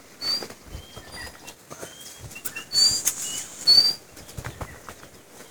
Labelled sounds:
Dark-backed Weaver (Ploceus bicolor)
- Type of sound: call
- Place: Addo Elephant National Park, Western District, Eastern Cape, South Africa
- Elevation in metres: 220
- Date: 2014-07-26 07:00